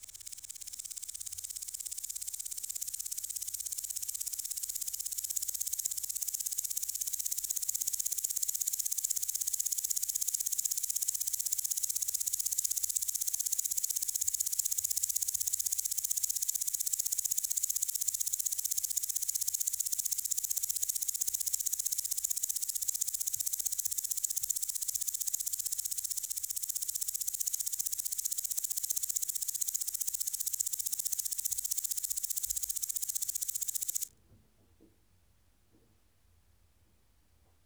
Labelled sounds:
Common Green Grasshopper (Omocestus viridulus)
- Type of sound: courtship song